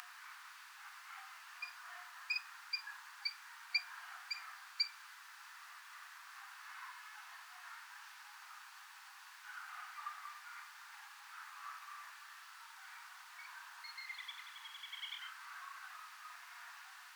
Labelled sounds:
Little Grebe (Tachybaptus ruficollis)
- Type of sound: flight call, nocturnal flight call
- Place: Aljarafe (near Sanlúcar la Mayor), Sevilla, Andalucía, Spain
- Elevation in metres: 140
- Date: 2023-04-22 00:10
- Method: in the hand